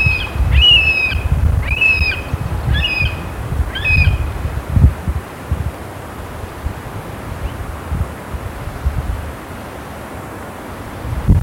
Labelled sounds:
Black-and-chestnut Eagle (Spizaetus isidori)
- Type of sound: begging call